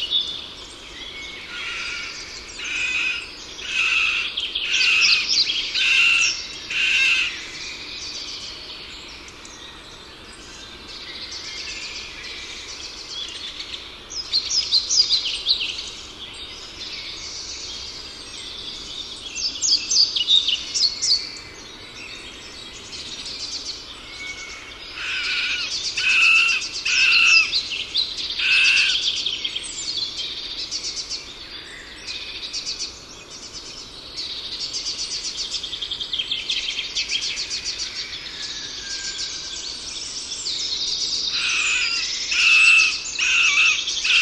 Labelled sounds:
Middle Spotted Woodpecker (Dendrocoptes medius)